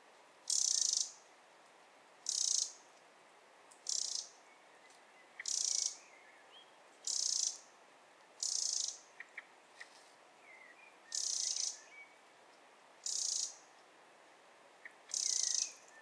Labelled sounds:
Eurasian Wren (Troglodytes troglodytes)
- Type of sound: call